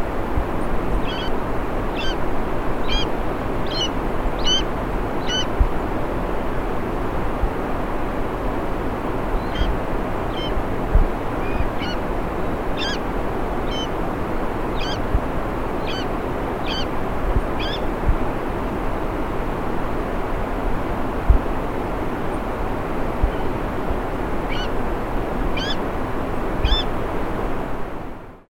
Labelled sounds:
Variable Hawk (Geranoaetus polyosoma)
- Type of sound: call